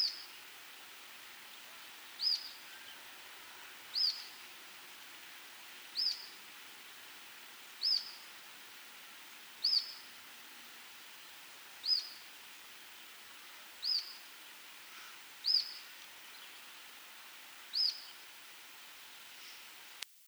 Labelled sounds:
Rough-legged Tyrannulet (Phyllomyias burmeisteri)
- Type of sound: call